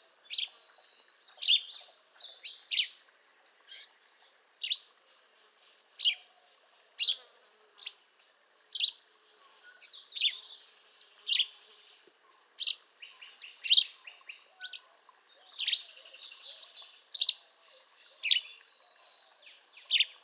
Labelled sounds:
Yellow-green Vireo (Vireo flavoviridis)
- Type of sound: song